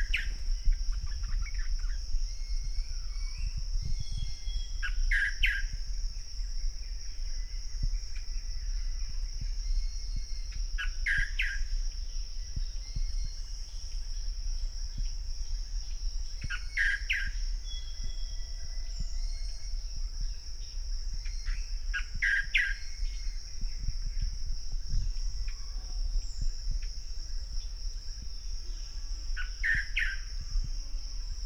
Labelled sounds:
White-bearded Greenbul (Criniger ndussumensis)